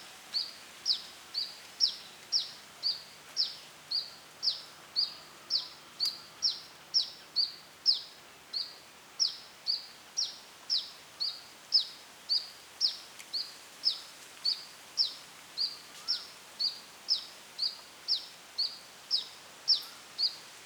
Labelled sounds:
Brown-throated Sunbird (Anthreptes malacensis)
- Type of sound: song
- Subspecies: malacensis
- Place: Bang Kachao, Samut Prakan, Thailand
- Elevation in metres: 0
- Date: 2017-02-17 11:33